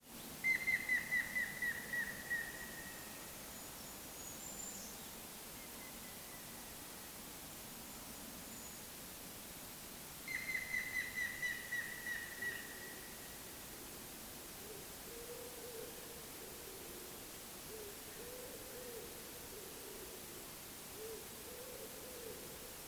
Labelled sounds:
Grey-headed Woodpecker (Picus canus)
- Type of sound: song
- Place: Ruoni, Nousiainen, Southwest Finland, Finland
- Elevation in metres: 60
- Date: 2020-03-19 07:20